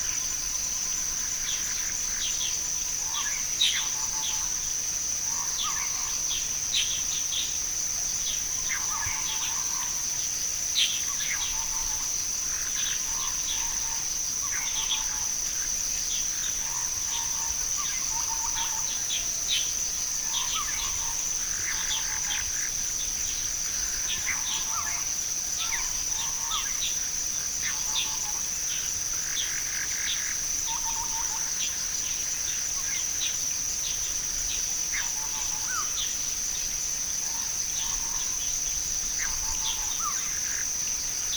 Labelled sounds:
Taiwan Scimitar Babbler (Pomatorhinus musicus)
- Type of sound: song